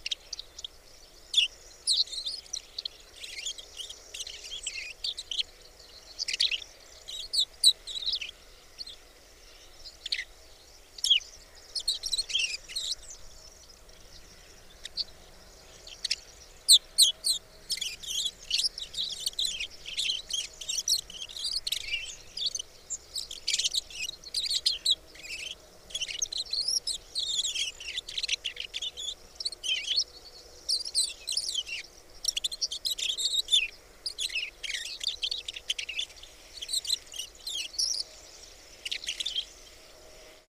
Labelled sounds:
Lapland Longspur (Calcarius lapponicus)
- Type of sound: song